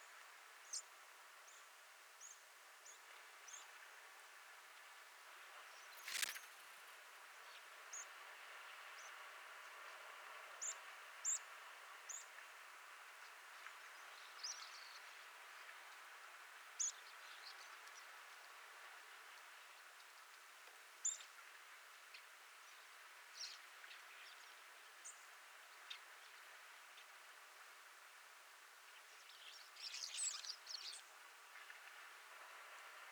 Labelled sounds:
European Rock Pipit (Anthus petrosus)